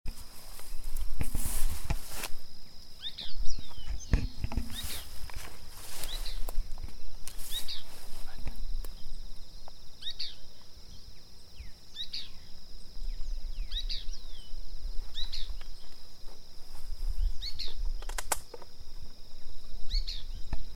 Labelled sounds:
Pale-breasted Spinetail (Synallaxis albescens)
- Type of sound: call
- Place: San Vicente de Chucurí, Santander, Colombia
- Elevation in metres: 1600
- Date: 2015-01-23 07:30